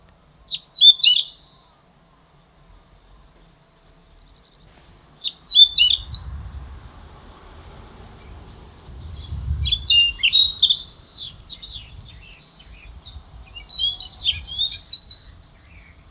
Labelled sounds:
Siberian Rubythroat (Calliope calliope)
- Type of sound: call
- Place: Field Inn, Lake Furen, Nemuro, Hokkaido Prefecture, Japan
- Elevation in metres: 0
- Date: 2019-06-05 05:30
- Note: The male Siberian Rubythroat was very vocal, possibly due to the breeding season. The song is rich, strong, complex and varied. In addition some mimicry is possible. We heard calls less often and the common one is illustrated in this short recording